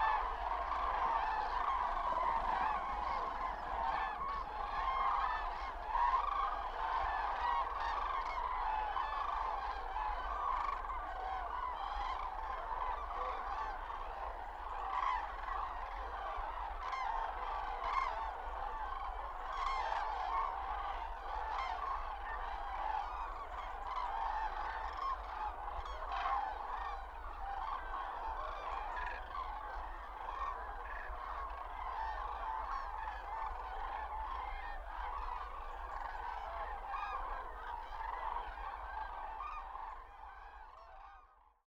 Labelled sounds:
Common Crane (Grus grus)